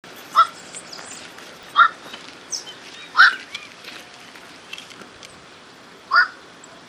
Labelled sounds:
Black-crowned Night Heron (Nycticorax nycticorax)
- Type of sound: flight call
- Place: Piscicultura - Goiânia, Goiânia, Goiás, Brazil
- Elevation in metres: 700
- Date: 2018-07-04 8:07